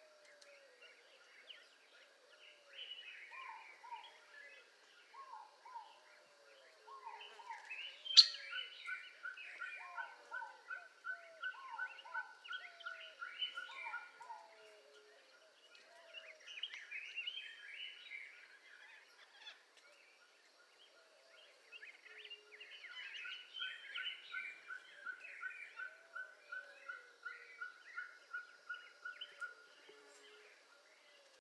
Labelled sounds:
Ferruginous Pygmy Owl (Glaucidium brasilianum)
- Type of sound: song